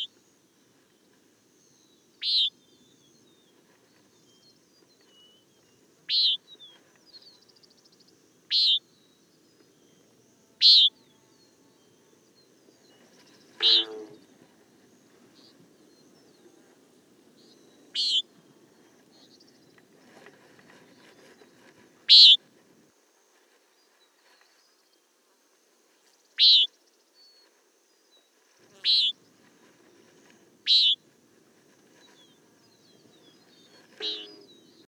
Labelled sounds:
Common Nighthawk (Chordeiles minor)
- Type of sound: call